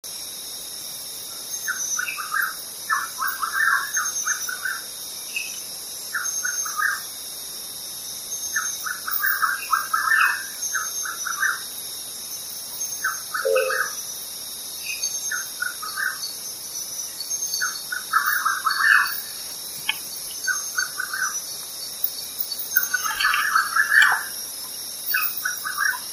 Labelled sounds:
Rufous Nightjar (Antrostomus rufus)
- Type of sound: song
- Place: Nerópolis, Goiás-Fundação Paulo de Tarso, Brazil
- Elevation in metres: 850
- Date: 2018-03-30 18:40